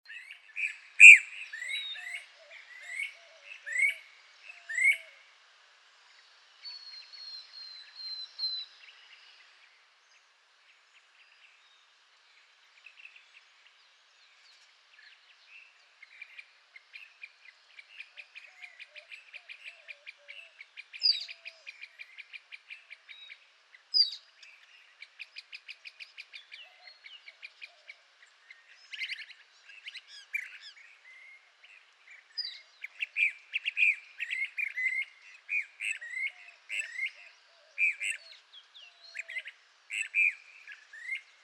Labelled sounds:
Brown-crested Flycatcher (Myiarchus tyrannulus)
- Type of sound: call
- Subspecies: magister
- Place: Presa Chiculi, Rio Yaqui, Sonora, Mexico
- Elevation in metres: 40
- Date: 2018-05-09 06:30
- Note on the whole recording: interval shortened at 1:05, after which extensive multi-pair interactions, with apparent hostilities, e.g. after 1:19 and 2:42